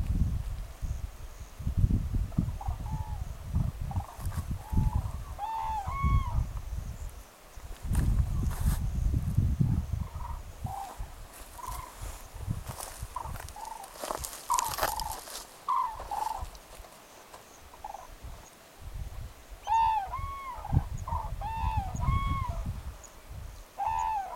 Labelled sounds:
Common Crane (Grus grus)
- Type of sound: call